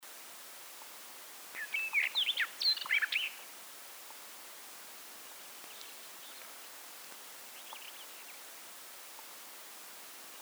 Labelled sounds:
Barred Warbler (Curruca nisoria)
- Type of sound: song
- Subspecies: merzbacheri
- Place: Baga Bogt, Baruunbayan-Ulaan, Övörkhangai, Mongolia
- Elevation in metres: 2300
- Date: 2019-05-29 05:51